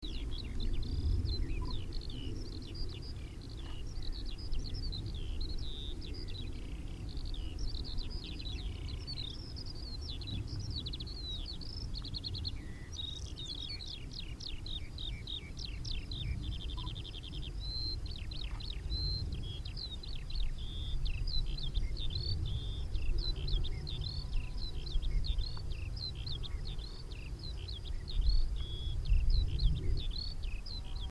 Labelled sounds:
Eurasian Skylark (Alauda arvensis)
- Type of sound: song
- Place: Pitões das Junias, Montalegre, Vila Real, Portugal
- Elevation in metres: 1100
- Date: 2018-07-07 18:31